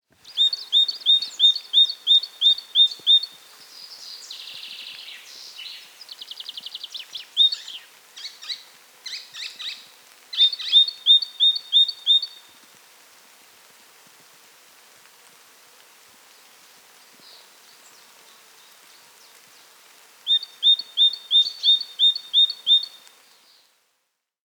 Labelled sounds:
Great Tit (Parus major)
- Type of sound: song
- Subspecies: intermedius
- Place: Darkesh, Maneh Va Samalqan, North Khorasan Province, Iran
- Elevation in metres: 1800
- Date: 2022-04-30 14:25